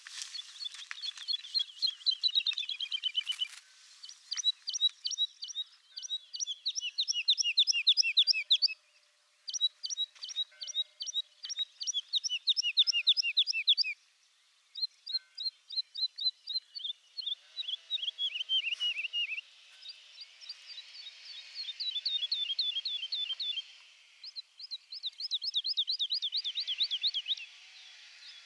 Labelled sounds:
Woodlark (Lullula arborea)
- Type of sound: song
- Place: Arrondissement de Prades (near Arboussols), Pyrénées-Orientales, Occitanie, Prieuré de Marcevol, France
- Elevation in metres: 550
- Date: 2022-05-10 09:08